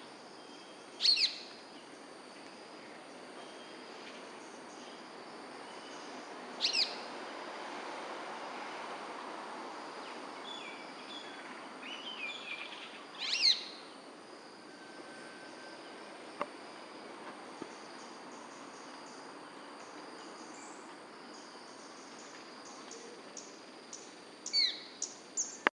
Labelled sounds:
Rose-ringed Parakeet (Psittacula krameri)
- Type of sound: call